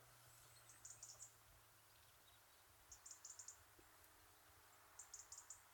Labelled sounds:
European Robin (Erithacus rubecula)
- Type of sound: call
- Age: adult
- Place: Noyelles-sur-Mer, Somme, Hauts-de-France, France
- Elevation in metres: 10
- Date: 2020-11-04 17:21